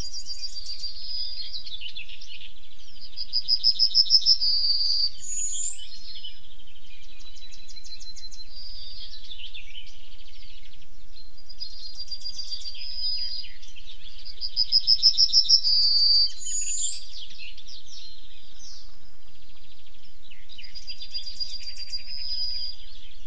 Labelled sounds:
Yellowhammer (Emberiza citrinella)
- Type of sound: song